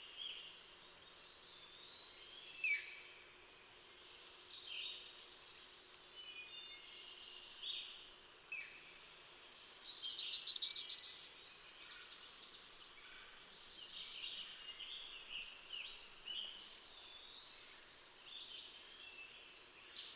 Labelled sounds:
Black-throated Blue Warbler (Setophaga caerulescens)
- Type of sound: song